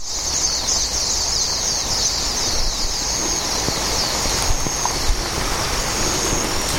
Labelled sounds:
Hume's White-eye (Zosterops auriventer)
- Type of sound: flight call
- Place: Selangor; Fraser's Hill, Malaysia
- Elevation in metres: 1300
- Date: 2012-11-01 18:00
- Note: a flock of 50+ birds flying away from me